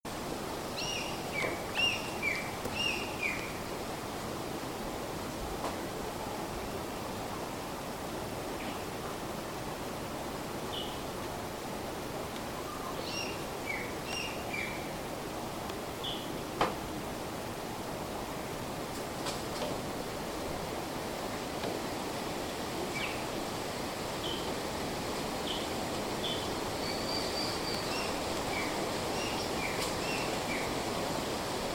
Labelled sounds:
Pacific Baza (Aviceda subcristata)
- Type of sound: call
- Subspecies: subcristata
- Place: Cassowary House, Kuranda, Queensland, Australia
- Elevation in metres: 340
- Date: 2019-10-06 07:00